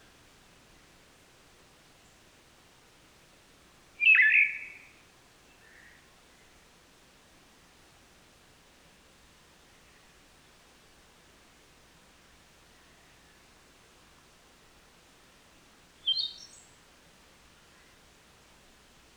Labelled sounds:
Amami Thrush (Zoothera major)
- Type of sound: song